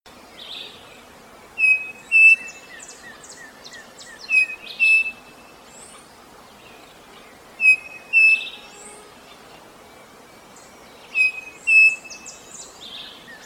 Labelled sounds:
Striped Cuckoo (Tapera naevia)
- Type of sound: song
- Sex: male
- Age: adult
- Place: Laurentino, Santa Catarina, Brazil
- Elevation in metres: 650
- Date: 2019-10-13 09:30